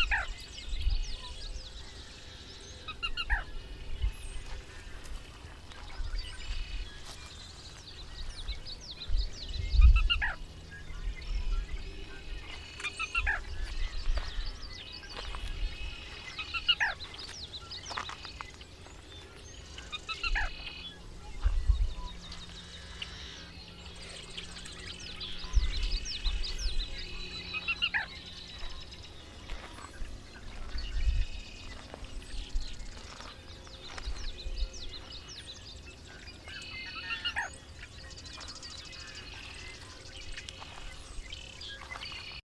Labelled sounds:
Black Rail (Laterallus jamaicensis)
- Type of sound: song